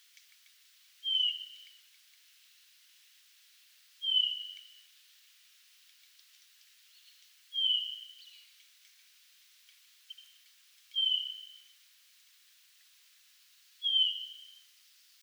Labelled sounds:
Hermit Thrush (Catharus guttatus)
- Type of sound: call